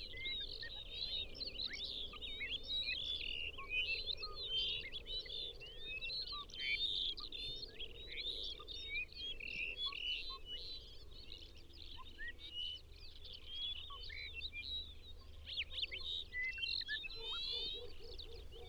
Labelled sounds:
Dupont's Lark (Chersophilus duponti)
- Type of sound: song